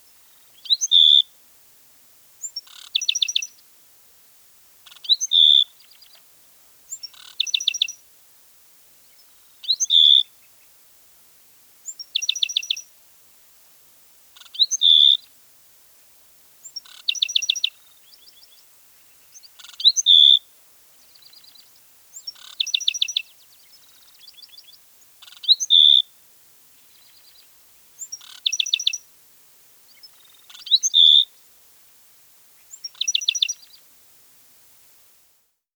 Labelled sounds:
Black-throated Sparrow (Amphispiza bilineata)
- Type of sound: song